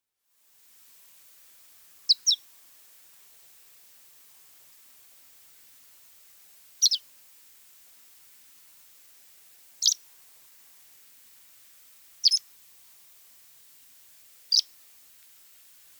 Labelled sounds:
Horned Lark (Eremophila alpestris)
- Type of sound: call, song
- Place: Marron Valley Rd, Dulzura, San Diego County, California, United States
- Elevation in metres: 360
- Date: 2022-03-25 07:25